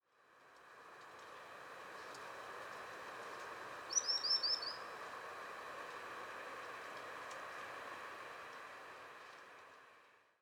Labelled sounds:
Common Sandpiper (Actitis hypoleucos)
- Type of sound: nocturnal flight call
- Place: Bodegraven, Bodegraven-Reeuwijk, Zuid-Holland, Netherlands
- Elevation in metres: 0
- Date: 2023-09-26 22:04
- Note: Recorded during nocturnal migration session from my backyard